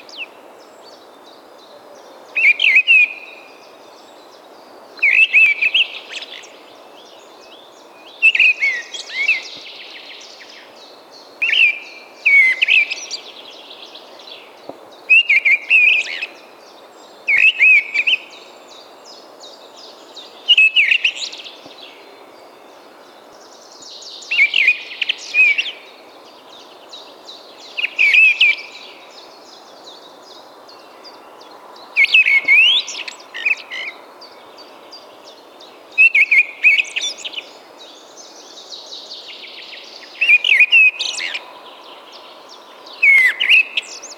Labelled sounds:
Mistle Thrush (Turdus viscivorus)
- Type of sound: song